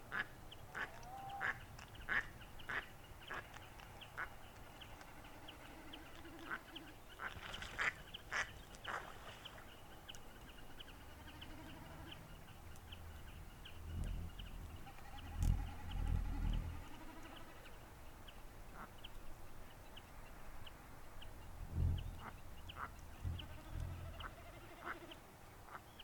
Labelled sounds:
Mallard (Anas platyrhynchos)